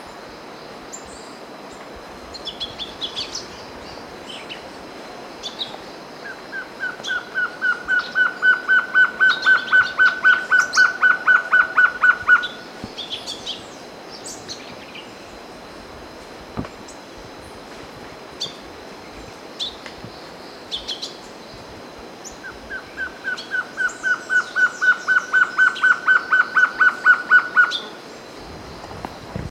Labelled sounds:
Gartered Trogon (Trogon caligatus)
- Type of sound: song